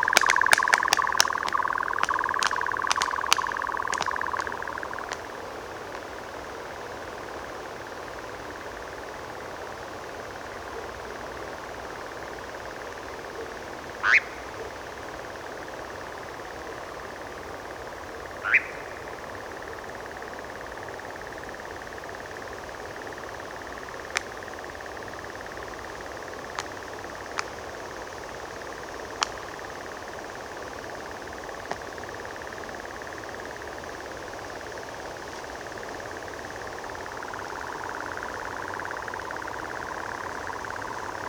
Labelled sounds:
European Nightjar (Caprimulgus europaeus)